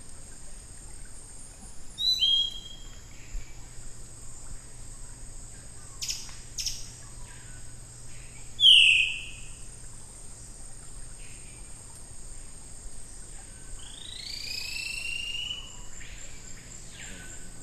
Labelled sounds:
Lawrence's Thrush (Turdus lawrencii)
- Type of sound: song